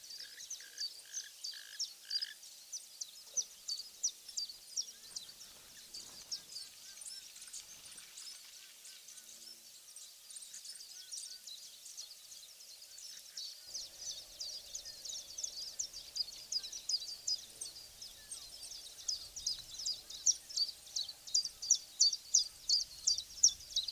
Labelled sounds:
Common Chiffchaff (Phylloscopus collybita)